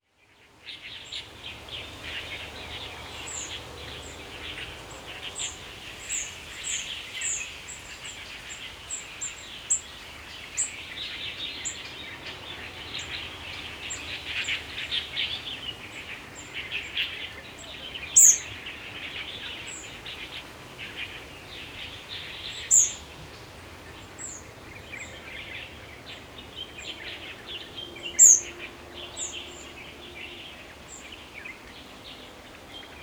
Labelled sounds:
Olive-backed Pipit (Anthus hodgsoni)
- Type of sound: alarm call, call, flight call
- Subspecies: hodgsoni
- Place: Haiwan Forest Park, Fengxian, Shanghai, China
- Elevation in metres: 0
- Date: 2022-11-27 12:41